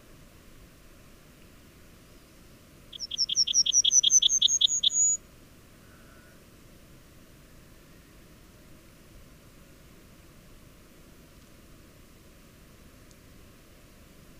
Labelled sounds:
Pine Bunting (Emberiza leucocephalos)
- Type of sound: song